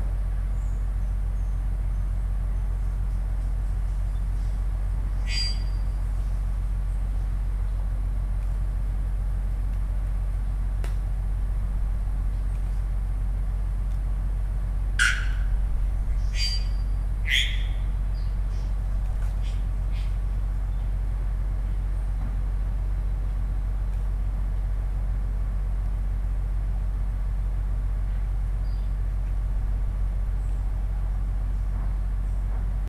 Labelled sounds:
Three-wattled Bellbird (Procnias tricarunculatus)
- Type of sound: song